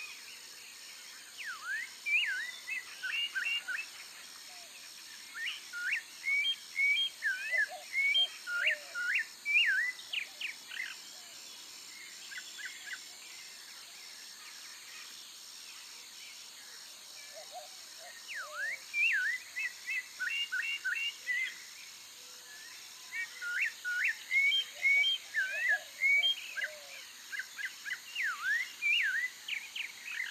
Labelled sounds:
Clay-colored Thrush (Turdus grayi)
- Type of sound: song